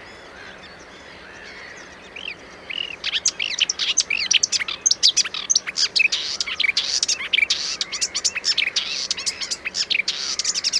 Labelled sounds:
Marsh Warbler (Acrocephalus palustris)
- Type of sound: song